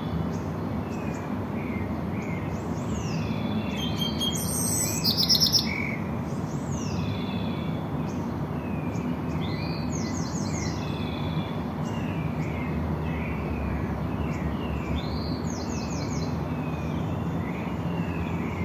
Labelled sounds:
Song Sparrow (Melospiza melodia)
- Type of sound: song